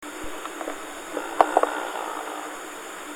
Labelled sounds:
Anhinga (Anhinga anhinga)
- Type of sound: call
- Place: São Miguel Arcanjo, São Paulo, Brazil
- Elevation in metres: 800
- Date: 2015-10-27 07:00
- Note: FCF01554 - Fonoteca Casa da Floresta